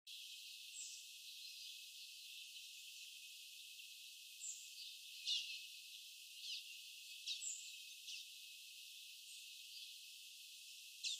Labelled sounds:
Common Waxbill (Estrilda astrild)
- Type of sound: call
- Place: parque del alamillo, sevilla, andalucía, Spain
- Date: 2015-10-23
- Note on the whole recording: El parque del Alamillo se ha adornado principalmente con vegetación autóptona. Además de árboles tiene muchos macizos de matorral a diferencia de otros parques. Además se ha aprovechado la cercanía del curso del río Guadalquivir para hacer dos lagunas. Por todo ésto y por su influencia fluvial el parque cuenta con una gran diversidad ornítica